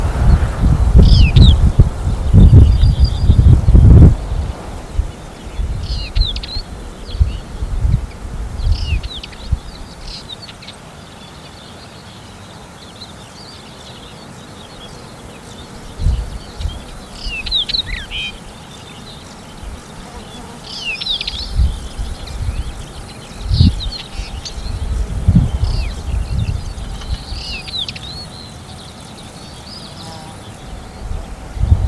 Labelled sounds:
Northern Wheatear (Oenanthe oenanthe)
- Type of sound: song
- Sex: male
- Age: adult
- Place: Arrondissement de Castellane (near Soleilhas), Alpes-de-Haute-Provence, Provence-Alpes-Côte d'Azur, France
- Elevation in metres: 1600
- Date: 2022-06-15 12:02
- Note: amplification 24 db